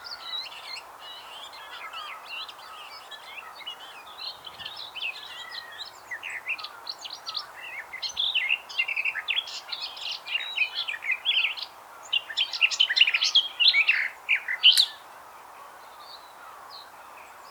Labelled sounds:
Garden Warbler (Sylvia borin)